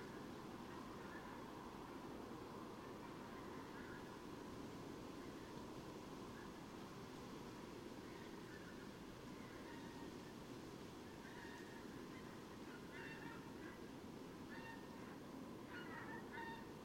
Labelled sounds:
Pink-footed Goose (Anser brachyrhynchus)
- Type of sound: nocturnal flight call